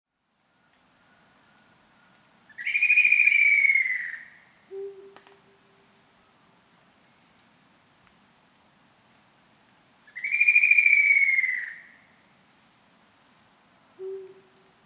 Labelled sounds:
Yellow-billed Kingfisher (Syma torotoro)
- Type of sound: song
- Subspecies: torotoro
- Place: Frieda River Plains, East Sepik Province, Papua New Guinea
- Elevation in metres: 50
- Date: 2010-06-11 09:35